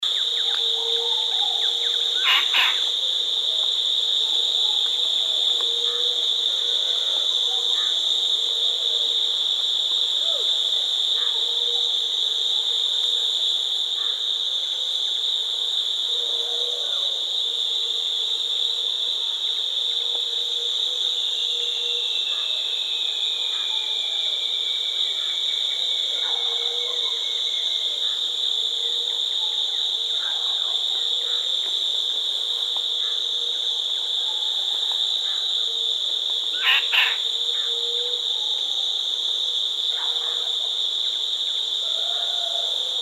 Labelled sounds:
Sulphur-bellied Tyrant-Manakin (Neopelma sulphureiventer)
- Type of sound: song
- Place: Quebrada Upaquihua, San Martin dept., Peru
- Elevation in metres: 420
- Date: 2013-06-18 07:30
- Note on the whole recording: Response to playback from a bird perched about 2m up in understory of semi-deciduous forest